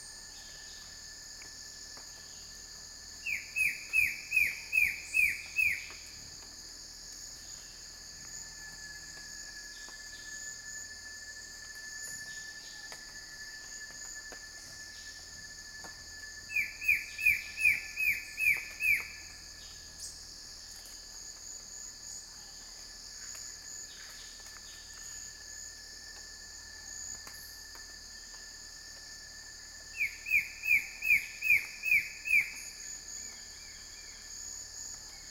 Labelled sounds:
Black-headed Antbird (Percnostola rufifrons)
- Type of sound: song
- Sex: male
- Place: Saul, St Laurent Du Maroni, French Guiana
- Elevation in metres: 210
- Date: 2012-09-12 08:15
- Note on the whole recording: Distance to mic. 7m. Sentier Roche Bateau. Different individual from those in XC114115